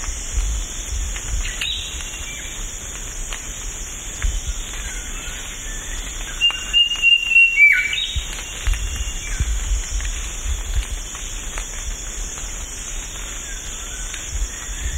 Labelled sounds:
Mangrove Whistler (Pachycephala cinerea)
- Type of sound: song